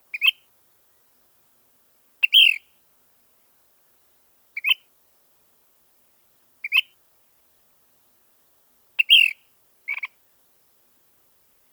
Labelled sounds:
Ash-throated Flycatcher (Myiarchus cinerascens)
- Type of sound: call